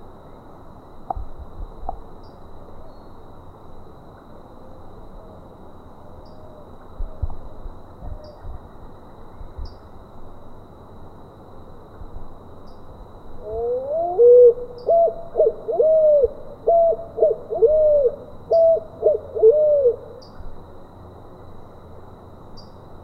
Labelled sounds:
Picazuro Pigeon (Patagioenas picazuro)
- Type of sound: song